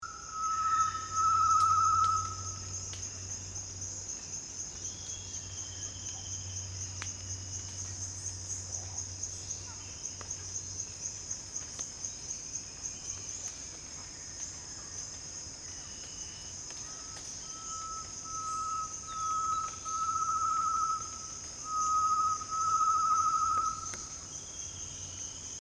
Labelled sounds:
Great Tinamou (Tinamus major)
- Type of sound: call
- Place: Pipeline road - begin, Panama
- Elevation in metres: 70
- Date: 2013-04-24 07:00
- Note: bird calling very close